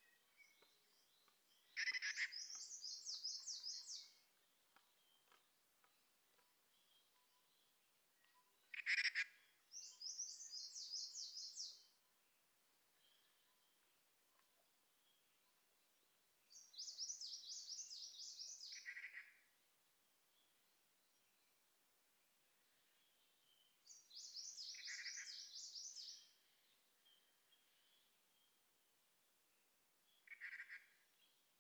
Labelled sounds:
Grey Treepie (Dendrocitta formosae)
- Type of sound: call